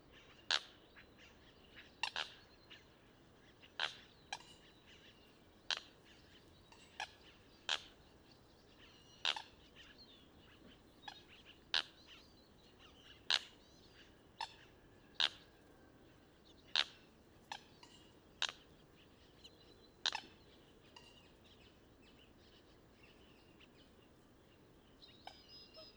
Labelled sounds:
American Coot (Fulica americana)
- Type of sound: call